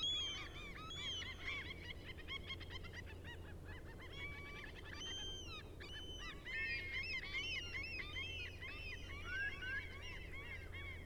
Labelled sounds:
Eurasian Curlew (Numenius arquata)